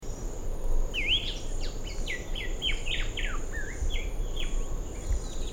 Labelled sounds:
Morningbird (Pachycephala tenebrosa)
- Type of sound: call
- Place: Ngarmeduu Bay Conservation Area, Koror, Palau
- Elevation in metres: 10
- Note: Identification uncertain. First note Micronesian Starling